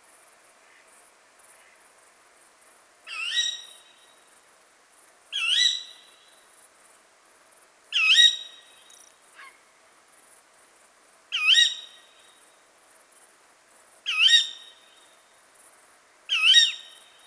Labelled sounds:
Tawny Owl (Strix aluco)
- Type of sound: call